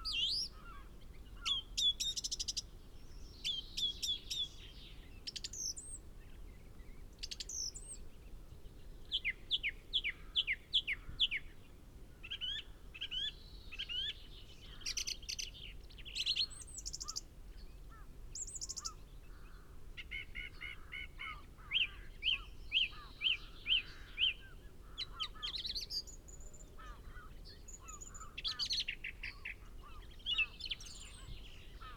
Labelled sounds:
Song Thrush (Turdus philomelos)
- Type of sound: song